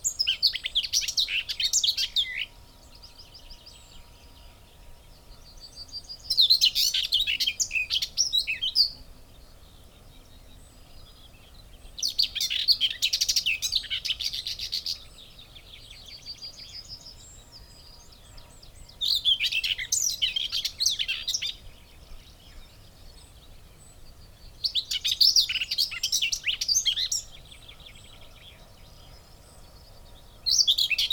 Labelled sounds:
Common Whitethroat (Curruca communis)
- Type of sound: song